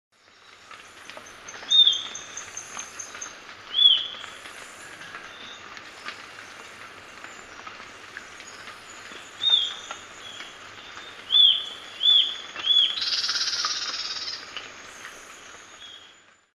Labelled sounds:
Ochre-breasted Antpitta (Grallaricula flavirostris)
- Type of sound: alarm call, song
- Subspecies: mindoensis
- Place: Esmeraldas: El Cristal Alto, Río Pachamama valley, Ecuador
- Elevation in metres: 1250
- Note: Moore et al. 2013: Bird Sounds of Ecuador DVD In response to singing territory neighbor